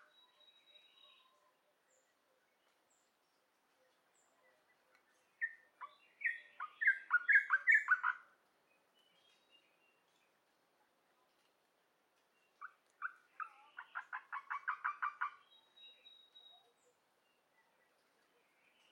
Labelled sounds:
Western Nicator (Nicator chloris)
- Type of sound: song